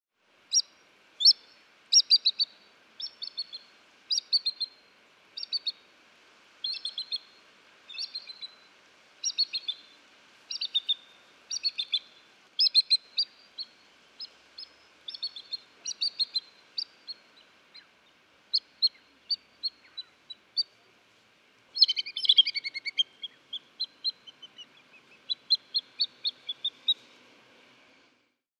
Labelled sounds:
Ibisbill (Ibidorhyncha struthersii)
- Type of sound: call
- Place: Yushu, Qinghai, China
- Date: 2019-07-12 11:00